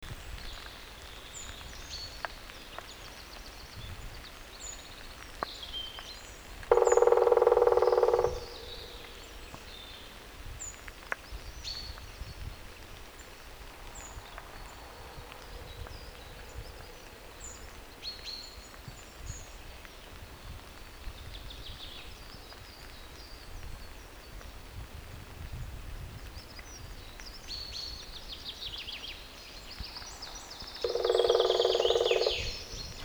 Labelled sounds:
Eurasian Three-toed Woodpecker (Picoides tridactylus)
- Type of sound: drumming
- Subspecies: alpinus
- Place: Wilderness Area Durrenstein, Lower Austria, Austria
- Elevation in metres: 900
- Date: 2012-04-22
- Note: Male. Two drum rolls separated by natural pause. Crackling sounds are raindrops